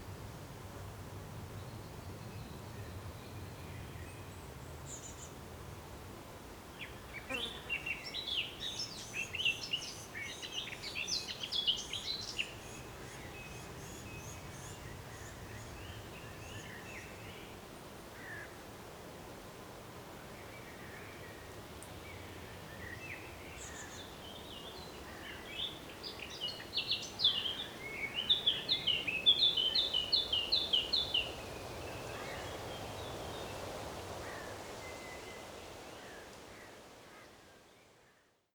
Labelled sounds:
Eurasian Blackcap (Sylvia atricapilla)
- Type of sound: song